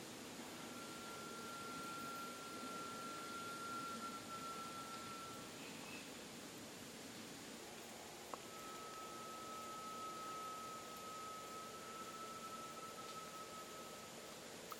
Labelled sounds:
Brazilian Tinamou (Crypturellus strigulosus)
- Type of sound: song